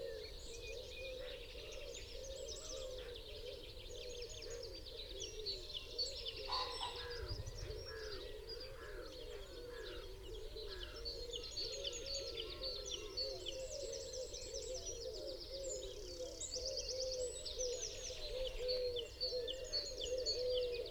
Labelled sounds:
Eurasian Wren (Troglodytes troglodytes)
- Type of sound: song